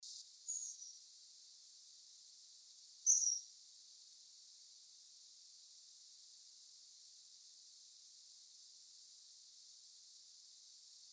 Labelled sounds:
Common Kingfisher (Alcedo atthis)
- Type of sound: flight call
- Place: Siebentischwald, Augsburg, Bavarian Swabia, Bavaria, Germany
- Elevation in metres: 500
- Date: 2015-10-31 12:30
- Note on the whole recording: in mixed forest -- at a little creek > sound was trapped